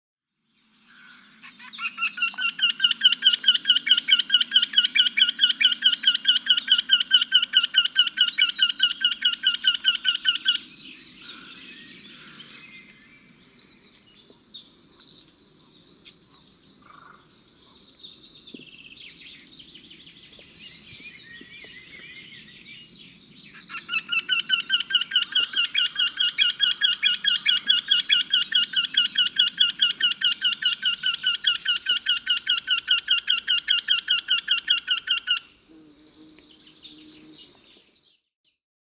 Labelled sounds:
Eurasian Wryneck (Jynx torquilla)
- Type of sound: song
- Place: Stange, Hedmark, Norway
- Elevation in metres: 150
- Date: 2019-05-19 15:28